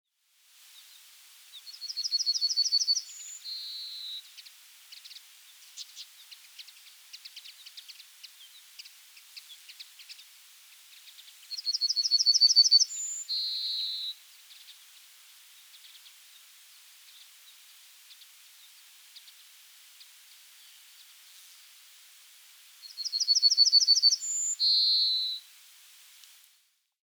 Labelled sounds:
Pine Bunting (Emberiza leucocephalos)
- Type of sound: song
- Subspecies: leucocephalos
- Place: Berel, Altai, Kazakhstan
- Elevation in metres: 1200
- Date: 2013-07-04 12:00